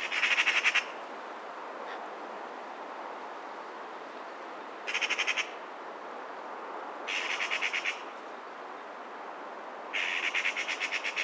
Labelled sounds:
Eurasian Magpie (Pica pica)
- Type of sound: call